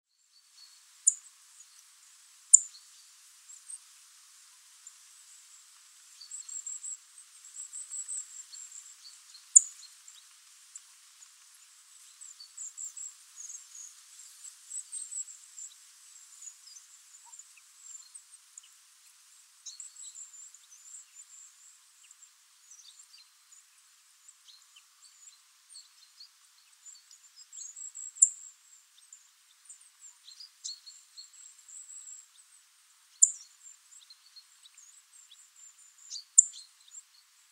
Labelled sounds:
Song Thrush (Turdus philomelos)
- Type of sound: call
- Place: Lümanda vald, Saaremaa, Estonia
- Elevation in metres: 0
- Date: 2017-09-25 08:29